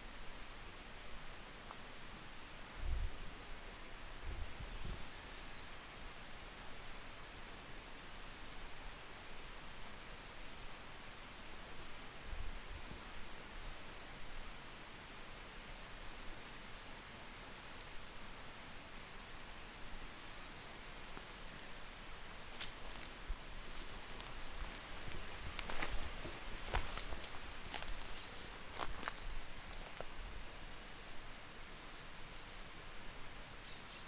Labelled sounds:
Pale-bellied Hermit (Phaethornis anthophilus)
- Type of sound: call